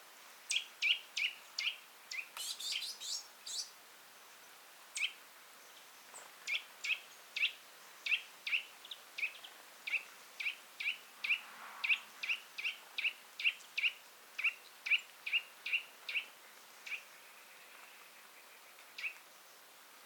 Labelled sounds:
Eurasian Nuthatch (Sitta europaea)
- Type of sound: call, flight call
- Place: Underhill Farm, Peak National Park, Staffordshire, England, United Kingdom
- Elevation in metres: 340
- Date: 2017-11-08 10:00
- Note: CALLING FROM ASH TREE AND IN FLIGHT